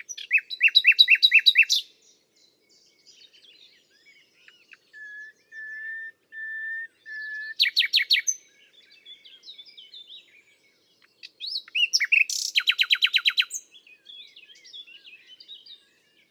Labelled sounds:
Common Nightingale (Luscinia megarhynchos)
- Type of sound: song